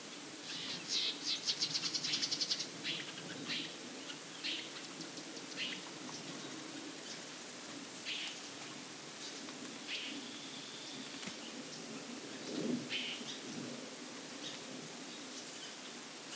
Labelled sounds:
Bewick's Wren (Thryomanes bewickii)
- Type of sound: call